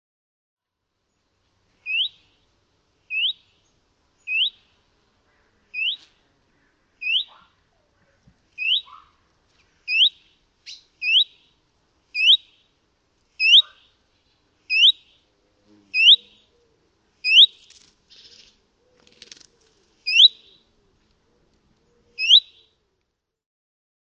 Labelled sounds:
Common Redstart (Phoenicurus phoenicurus)
- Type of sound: call, dog
- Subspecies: phoenicurus
- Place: Kullen, Skåne County, Sweden
- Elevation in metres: 80
- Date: 2013-09-13 12:00